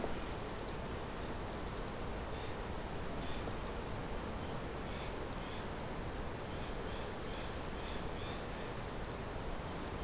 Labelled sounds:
European Robin (Erithacus rubecula)
- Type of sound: call
- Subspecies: rubecula
- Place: Partizánska Ľupča, Liptovský Mikuláš District, Žilina Region, Slovakia
- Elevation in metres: 1100
- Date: 2013-07-31 18:45